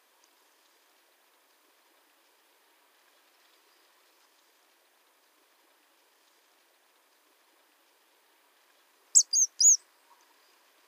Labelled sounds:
Ochraceous-breasted Flycatcher (Nephelomyias ochraceiventris)
- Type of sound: call